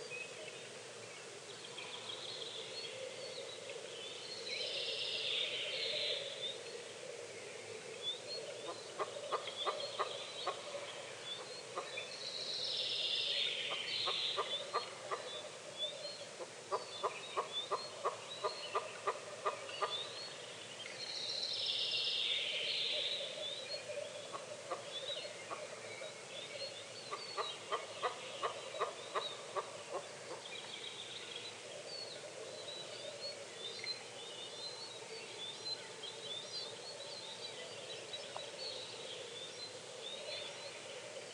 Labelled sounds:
Western Capercaillie (Tetrao urogallus)
- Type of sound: call